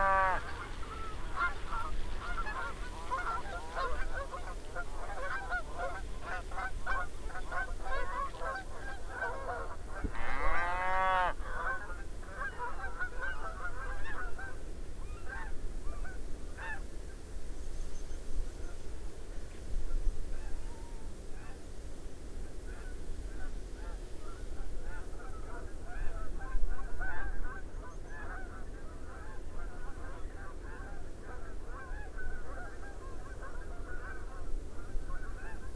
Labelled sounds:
Canada Goose (Branta canadensis)